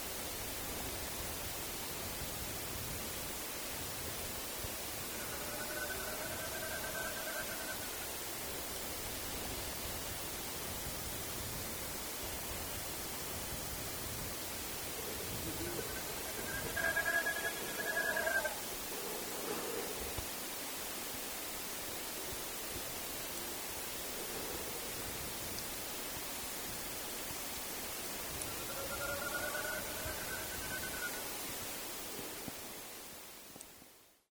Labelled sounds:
Magellanic Snipe (Gallinago magellanica)
- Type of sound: Winnowing display sound